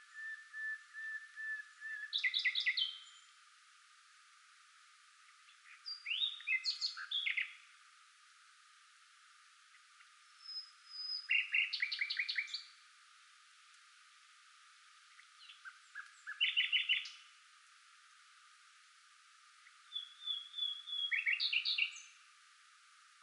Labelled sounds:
Common Nightingale (Luscinia megarhynchos)
- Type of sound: song